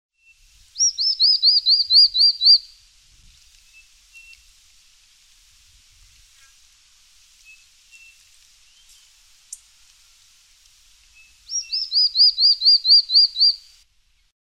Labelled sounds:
Tropical Gnatcatcher (Polioptila plumbea)
- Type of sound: song
- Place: Caño Colorado, Monagas, Venezuela
- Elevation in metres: 0
- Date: 1994-05-22
- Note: ID certainty 100%. (Archiv. tape 10 side A track 30 seq. A)